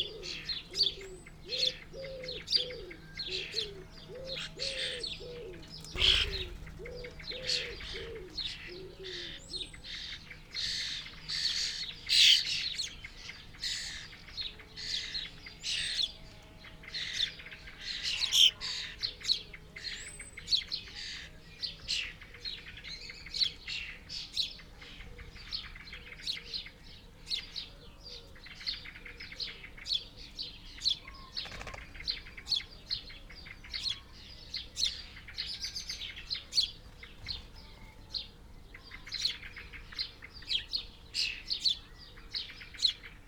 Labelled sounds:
Common Starling (Sturnus vulgaris)